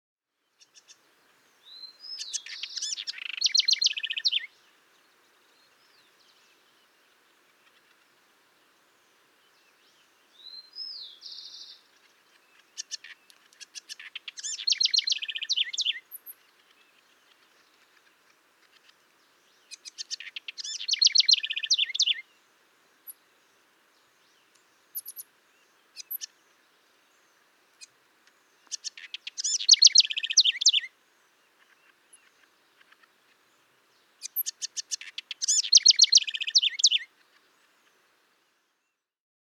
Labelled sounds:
House Wren (Troglodytes aedon)
- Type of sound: song
- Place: Potreros de Yala, Jujuy, Argentina
- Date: 2013-10-19 08:00